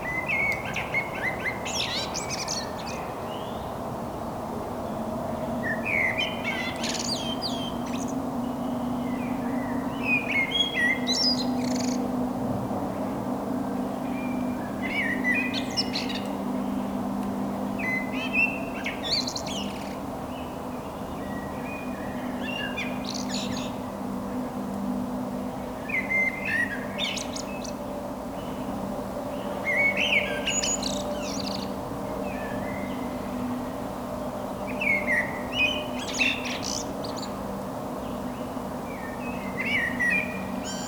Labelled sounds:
Common Blackbird (Turdus merula)
- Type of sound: song